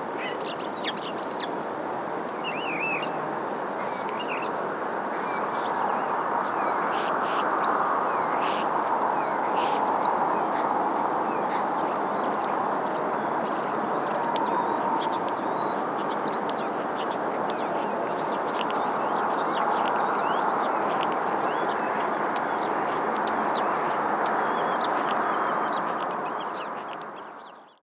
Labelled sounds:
Spotless Starling (Sturnus unicolor)
- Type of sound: song